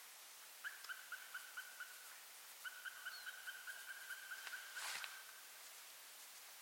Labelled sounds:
White-tailed Eagle (Haliaeetus albicilla)
- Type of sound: call
- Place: Kinloch Croft 1, Shieldaig, Highland, Scotland, United Kingdom
- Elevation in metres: 60
- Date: 2018-08-19 05:49
- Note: • call coming from the sea, probably the island east to the indicated location • bird's position unknown • more than 50m away from recordist • sex unknown • sunny • extract of an 8min recording (soundscape) • edits: short parts (noises) were cut out